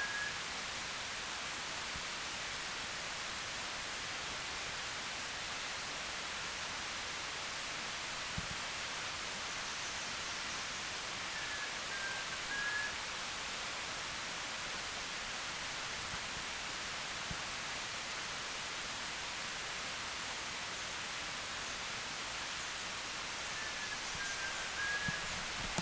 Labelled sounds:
Chestnut-crowned Antpitta (Grallaria ruficapilla)
- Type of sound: song